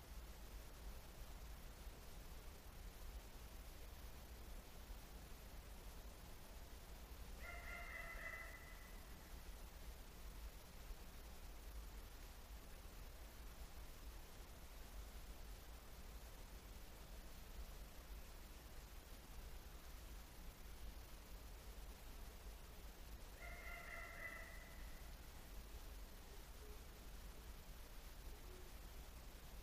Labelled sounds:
Eurasian Eagle-Owl (Bubo bubo)